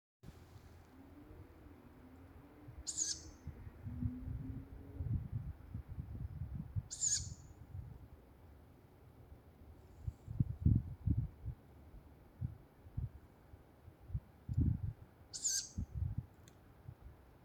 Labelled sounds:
Tawny Owl (Strix aluco)
- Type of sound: begging call
- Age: juvenile
- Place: Szczecin, Szczecin, Zachodniopomorskie, Poland
- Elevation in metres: 30
- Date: 2024-03-27 23:00
- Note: 3 juv